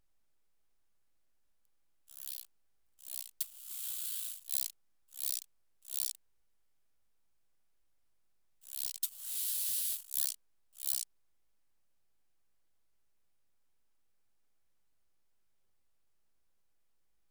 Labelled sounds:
Arcyptera fusca
- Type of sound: calling song